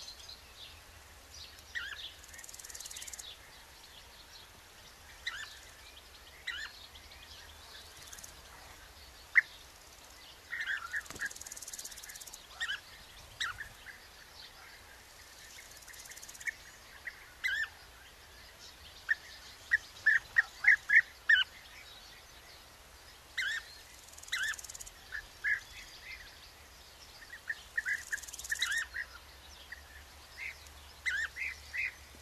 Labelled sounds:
European Bee-eater (Merops apiaster)